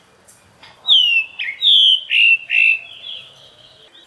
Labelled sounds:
Variable Oriole (Icterus pyrrhopterus)
- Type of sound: song
- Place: Reserva do Setor Sítio de Recreio Caraíbas-Goiânia, Goiás, Brazil
- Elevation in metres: 750
- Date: 2019-09-14 6:02